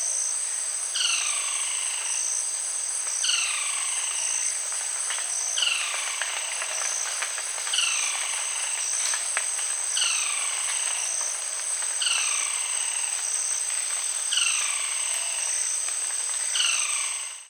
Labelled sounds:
Olive-backed Foliage-gleaner (Automolus infuscatus)
- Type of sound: call